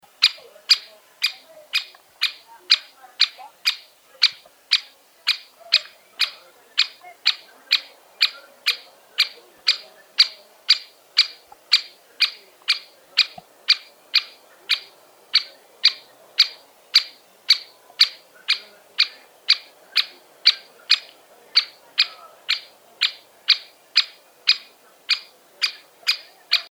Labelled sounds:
Great Spotted Woodpecker (Dendrocopos major)
- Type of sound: call
- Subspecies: canariensis
- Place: Teide NP, Tenerife, Spain
- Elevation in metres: 2100
- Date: 2016-07-30